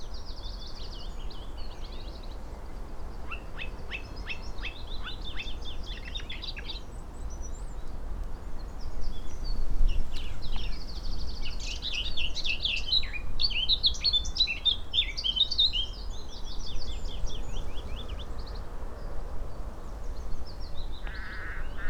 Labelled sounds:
Eurasian Blackcap (Sylvia atricapilla)
- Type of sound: song